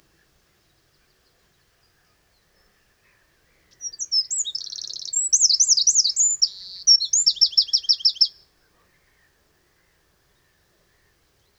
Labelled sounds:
Eurasian Wren (Troglodytes troglodytes)
- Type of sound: song
- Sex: male
- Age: adult
- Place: Tacumshin Lake (East End), County Wexford, Ireland
- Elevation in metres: 0
- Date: 2024-03-15 18:30